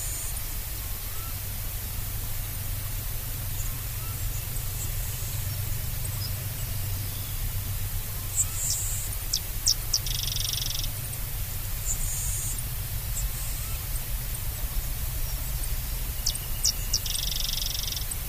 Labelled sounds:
Sedge Wren (Cistothorus stellaris)
- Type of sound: call, song
- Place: Invermay No. 305 (near Sheho), Division No. 9, Saskatchewan, Canada
- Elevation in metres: 550
- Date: 2013-06-22 21:00
- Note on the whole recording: Buzz calls at first, followed by song beginning at 1:10, then sharp "tick" calls later in track, as at 3:55. Uploaded by Ian Cruickshank